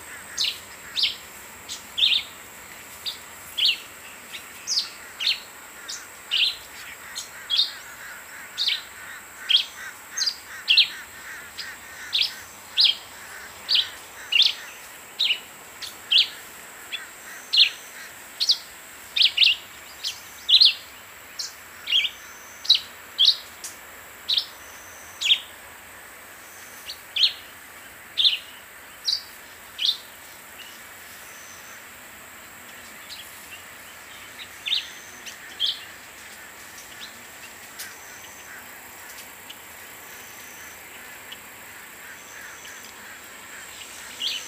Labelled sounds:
Yellow-green Vireo (Vireo flavoviridis)
- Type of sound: song